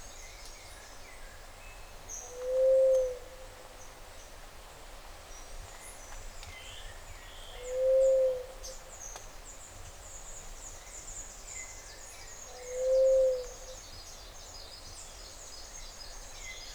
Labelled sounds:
Grey-fronted Dove (Leptotila rufaxilla)
- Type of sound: song